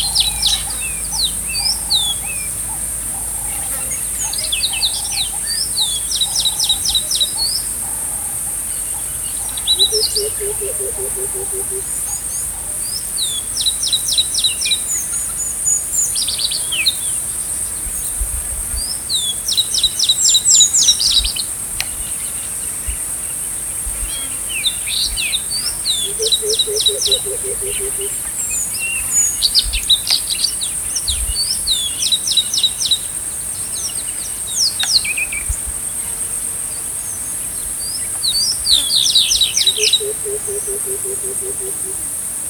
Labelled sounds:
Senegal Coucal (Centropus senegalensis)
- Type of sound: call